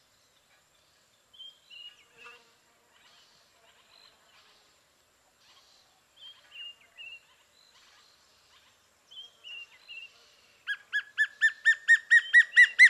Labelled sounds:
Dark Chanting Goshawk (Melierax metabates)
- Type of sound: call